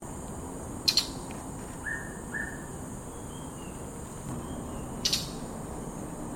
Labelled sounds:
Spectacled Spiderhunter (Arachnothera flavigaster)
- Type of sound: call
- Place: Taman Botani Shah Alam, Selangor, Malaysia
- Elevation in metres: 50
- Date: 2021-12-01 09:30